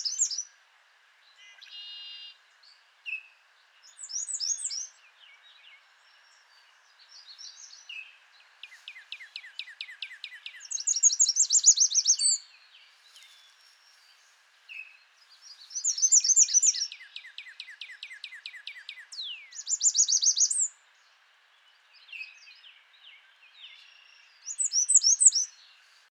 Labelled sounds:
American Redstart (Setophaga ruticilla)
- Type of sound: subsong